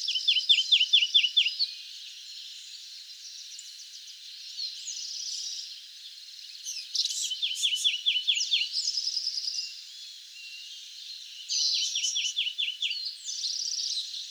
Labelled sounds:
Golden Vireo (Vireo hypochryseus)
- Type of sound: song
- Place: San Pablo Etla, Oaxaca, Mexico
- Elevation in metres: 1700
- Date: 2021-06-04 07:00